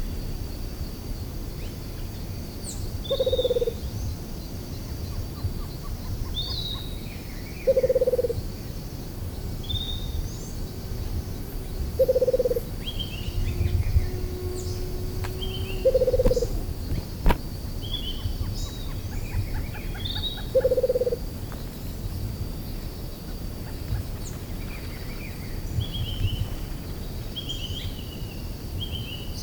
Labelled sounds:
Rufous-capped Motmot (Baryphthengus ruficapillus)
- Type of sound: song